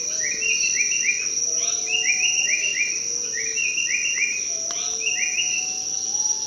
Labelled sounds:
Japanese Paradise Flycatcher (Terpsiphone atrocaudata)
- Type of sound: song
- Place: Orchid Island, Taiwan
- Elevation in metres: 60
- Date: 2020-04-21 07:00